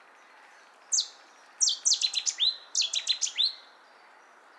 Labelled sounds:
Cetti's Warbler (Cettia cetti)
- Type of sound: song
- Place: Harelbeke, West Flanders, Flanders, Belgium
- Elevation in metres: 10
- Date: 2015-03-21 11:00